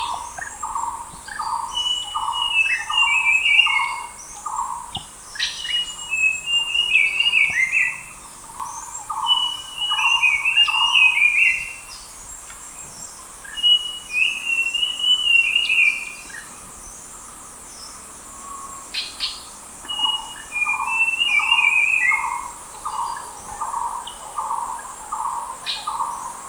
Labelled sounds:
Pale Blue Flycatcher (Cyornis unicolor)
- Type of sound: song
- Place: Doi Inthanon National Park, Km 34.5 Trail, Thailand
- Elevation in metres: 1600
- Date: 2021-03-08 10:00